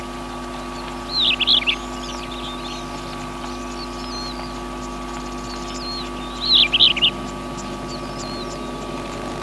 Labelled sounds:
Abyssinian Wheatear (Oenanthe lugubris)
- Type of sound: song
- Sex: male
- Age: adult
- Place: Hells Gate National Park (near Sulmac Village), Naivasha, Nakuru County, Kenya
- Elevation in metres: 1900
- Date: 2023-06-13 08:00